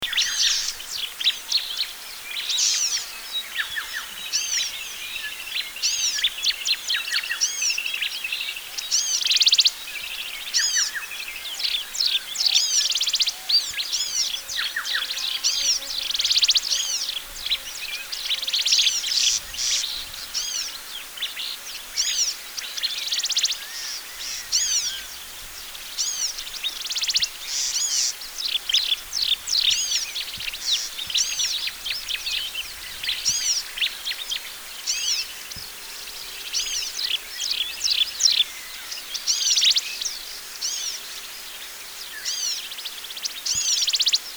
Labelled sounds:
Churring Cisticola (Cisticola njombe)
- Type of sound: call, song
- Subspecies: mariae
- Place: Malawi-Zambia border nr Chelinda, grasslands, Nyika NP, Chitipa, Northern Region, Malawi
- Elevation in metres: 2200
- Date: 2015-12-02 11:44